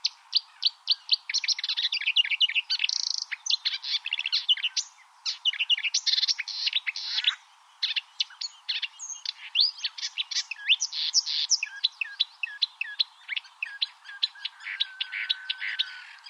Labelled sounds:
Marsh Warbler (Acrocephalus palustris)
- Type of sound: song